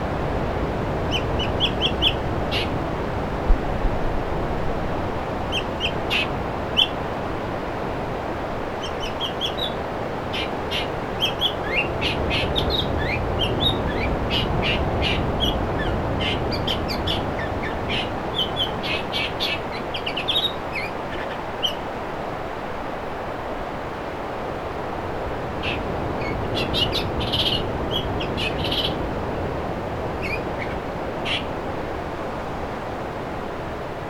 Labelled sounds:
Cook Reed Warbler (Acrocephalus kerearako)
- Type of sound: song